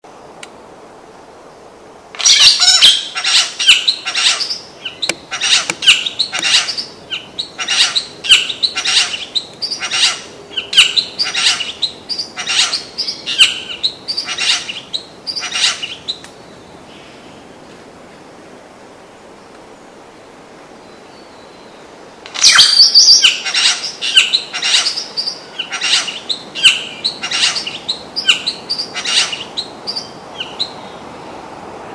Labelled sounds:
Tooth-billed Bowerbird (Scenopoeetes dentirostris)
- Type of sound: song
- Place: Crater Lakes National Park (Lake Barrine), Queensland, Australia
- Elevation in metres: 750
- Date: 2014-12-12 08:30